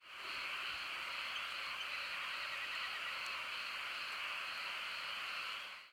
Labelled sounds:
Little Grebe (Tachybaptus ruficollis)
- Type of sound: flight call, nocturnal flight call
- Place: Marais de Remoules (Camargue), Arles, Bouches-du-Rhone, France
- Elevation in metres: 0
- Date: 2020-06-01 00:30